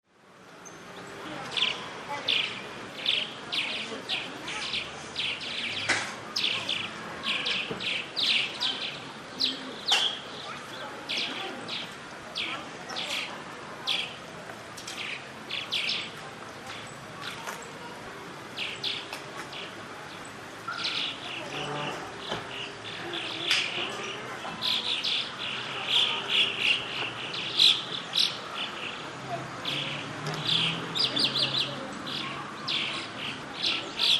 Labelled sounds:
Grey-breasted Martin (Progne chalybea)
- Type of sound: call, song
- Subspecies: chalybea
- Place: Malacatos, Loja, Ecuador
- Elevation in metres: 1500
- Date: 2015-04-03 14:30
- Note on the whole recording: Recorded in the middle of the town